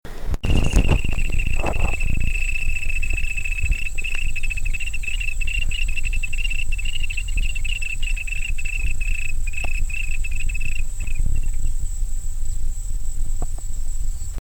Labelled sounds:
Krattrikse (Laterallus viridis)
- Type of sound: song
- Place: Posic, Rioja, San Martín, Peru
- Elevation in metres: 1000
- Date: 2005-03-24 16:30